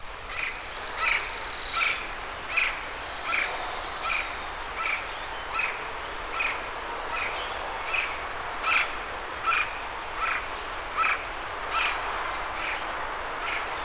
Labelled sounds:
Vinaceous-breasted Amazon (Amazona vinacea)
- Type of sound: call
- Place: Sao Francisco de Paula, Rio Grande do Sul, Brazil
- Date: 2005-08-05 09:15
- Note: ID certainty 100%. (Archiv. tape 381 side A track 4 seq. B)